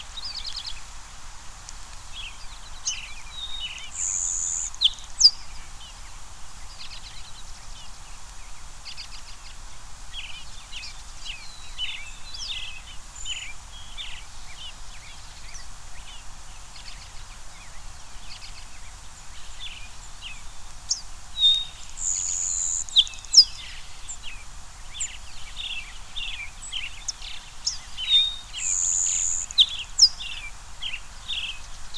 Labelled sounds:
Sierra Madre Sparrow (Xenospiza baileyi)
- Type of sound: song